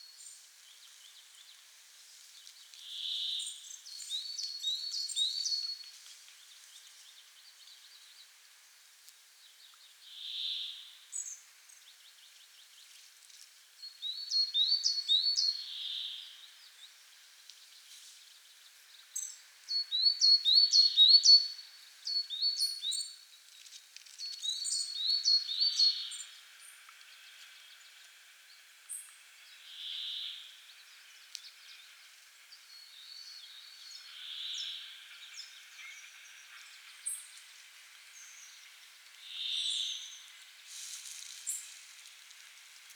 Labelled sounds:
Dark-sided Flycatcher (Muscicapa sibirica)
- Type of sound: call